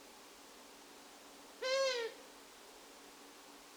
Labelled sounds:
Long-eared Owl (Asio otus)
- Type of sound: song
- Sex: female
- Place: Hov, Uppsala, Uppsala län, Sweden
- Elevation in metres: 30
- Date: 2024-03-12 21:26